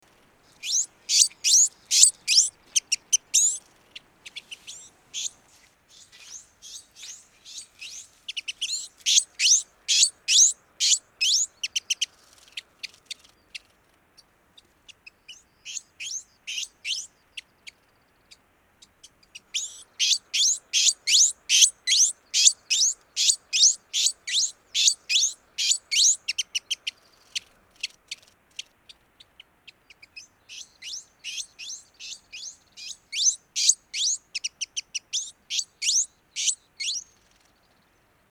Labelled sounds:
Plain-tailed Warbling Finch (Microspingus alticola)
- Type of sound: song
- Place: Llanganuco Lakes, Huascaran National Park, Ancash, Peru
- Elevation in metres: 4800
- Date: 2013-11-23 06:30
- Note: song? from a bird in patchy elfin forest near treeline. While singing this bird was moving between the tallest bushes around and sitting near the top